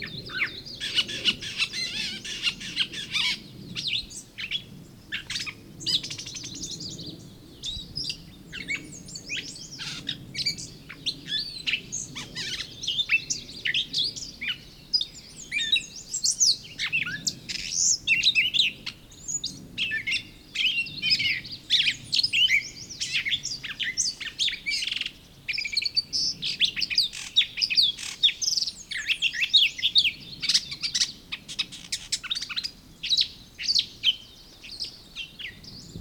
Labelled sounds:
Grey Catbird (Dumetella carolinensis)